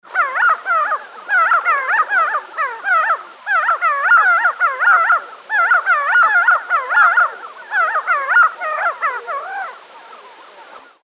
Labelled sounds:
Puna Tinamou (Tinamotis pentlandii)
- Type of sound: song
- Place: Parque Nacional Lauca, I Region, Chile
- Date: 1997-11-19